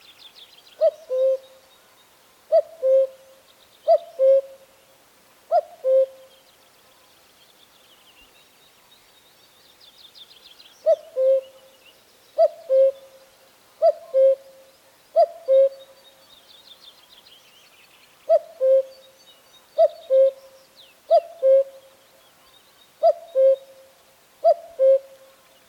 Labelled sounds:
Common Cuckoo (Cuculus canorus)
- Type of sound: song
- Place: De Zoom - Kalmthoutse Heide (near Essen), Antwerpen, Vlaanderen, Belgium
- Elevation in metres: 20
- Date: 2019-05-01 00:00